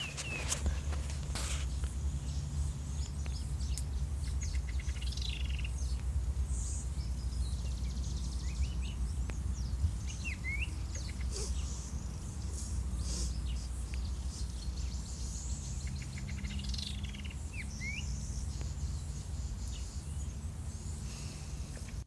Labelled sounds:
Chestnut-vented Warbler (Curruca subcoerulea)
- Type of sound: song
- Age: adult
- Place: Madibeng, Bojanala, North West, South Africa
- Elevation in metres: 1200
- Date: 2019-11-04 10:04
- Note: Bird calling in bushes. Habitat thorny scrub with very little grass, dominated by aloes and scattered acacia